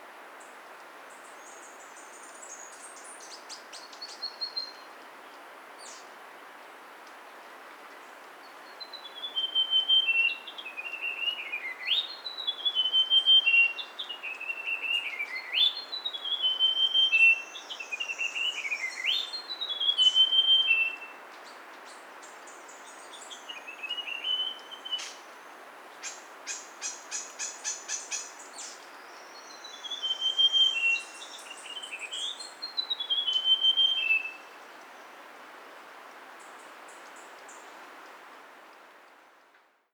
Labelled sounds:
Russet-crowned Warbler (Myiothlypis coronata)